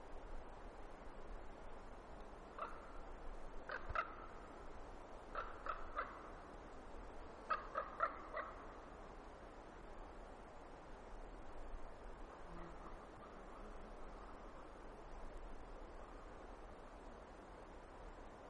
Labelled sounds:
Northern Raven (Corvus corax)
- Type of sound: call